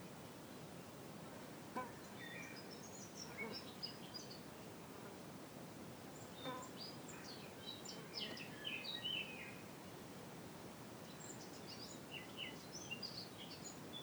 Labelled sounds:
Eurasian Blackcap (Sylvia atricapilla)